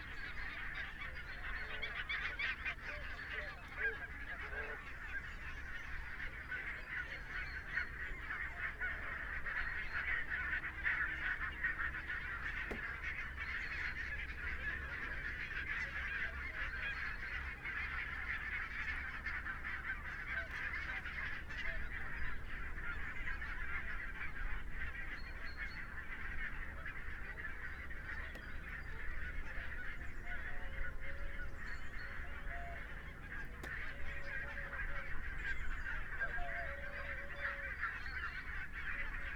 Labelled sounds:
Barnacle Goose (Branta leucopsis)